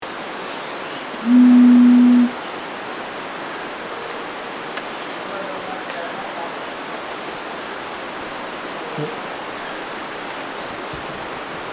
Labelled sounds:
Long-wattled Umbrellabird (Cephalopterus penduliger)
- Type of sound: display
- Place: Buenaventura Reserve, El Oro, Ecuador
- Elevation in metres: 900
- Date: 2007-12-30 17:00
- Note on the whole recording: display from a single male; interval slightly shortened. There is a much higher-pitched, very quiet, upslurred buzzy note before each boom that I had not noticed in the field